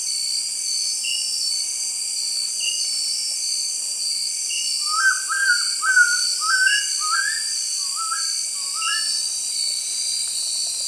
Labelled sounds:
Oriental Bay Owl (Phodilus badius)
- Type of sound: song